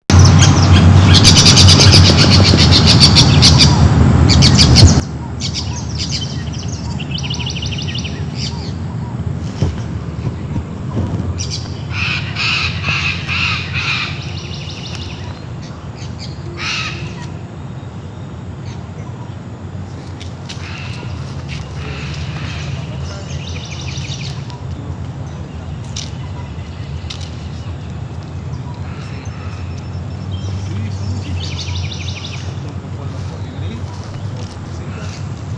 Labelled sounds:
Orange-chinned Parakeet (Brotogeris jugularis)
- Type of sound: song
- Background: Scaled Dove (Columbina squammata)
- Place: Codazzi Park (near Turmero), Santiago Mariño, Aragua, Venezuela
- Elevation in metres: 480
- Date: 2023-08-13 08:00